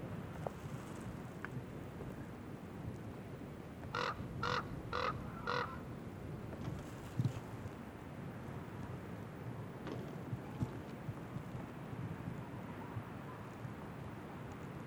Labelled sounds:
Northern Raven (Corvus corax)
- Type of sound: call